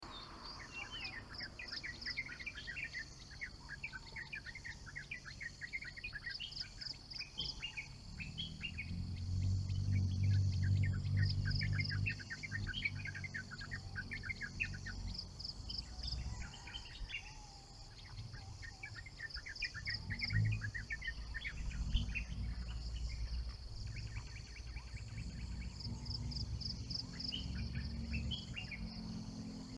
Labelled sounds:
Yellow-vented Bulbul (Pycnonotus goiavier)
- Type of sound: call, song
- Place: Taman Negara National Park, Malaysia
- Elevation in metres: 110
- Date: 2018-08-03 05:59